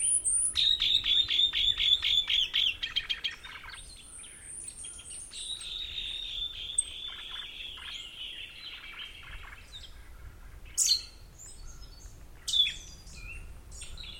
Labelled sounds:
Large-footed Finch (Pezopetes capitalis)